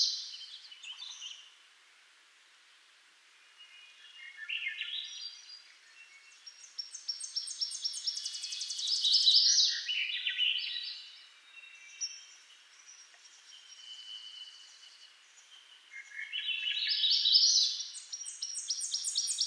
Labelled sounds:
Magnolia Warbler (Setophaga magnolia)
- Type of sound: song